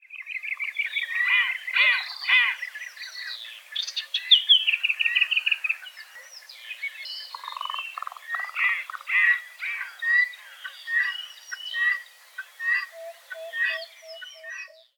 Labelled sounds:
Brown-crowned Tchagra (Tchagra australis)
- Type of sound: call
- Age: adult
- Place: City of Matlosana, Southern DC, North West, South Africa
- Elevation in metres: 1400
- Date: 2019-12-16 07:30
- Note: Calling from thick bush